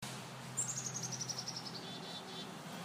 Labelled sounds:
Black-capped Chickadee (Poecile atricapillus)
- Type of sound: song
- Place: Yorktown (near Yorktown Heights), Westchester County, New York, United States
- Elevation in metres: 130
- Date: 2014-07-19 10:00